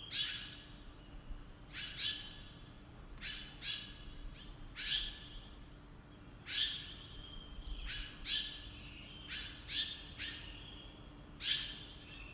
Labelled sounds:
Austral Thrush (Turdus falcklandii)